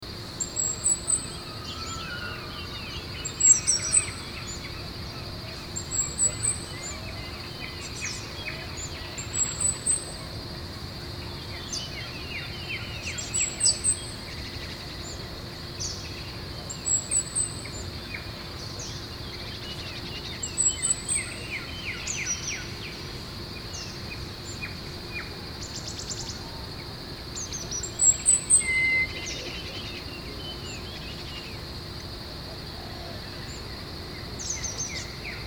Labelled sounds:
Blood-breasted Flowerpecker (Dicaeum sanguinolentum)
- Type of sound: song
- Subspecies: wilhelminae
- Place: Sumba: forest patch in eastern Sumba, Indonesia
- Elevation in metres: 480
- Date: 2012-08-13 07:00